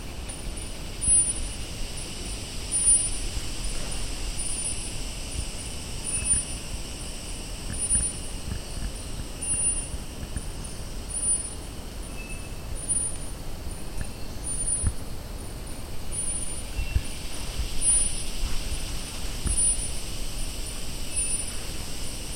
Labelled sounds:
Bornean Stubtail (Urosphena whiteheadi)
- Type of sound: song
- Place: Mount Kinabalu, Sabah, Borneo, Malaysia
- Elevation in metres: 1700
- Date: 2015-08-25 13:00